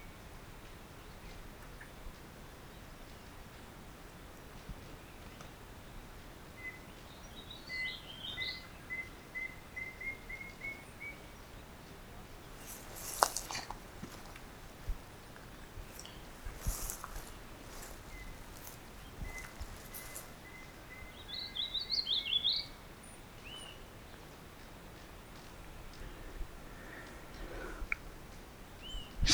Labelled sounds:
Chestnut-naped Antpitta (Grallaria nuchalis)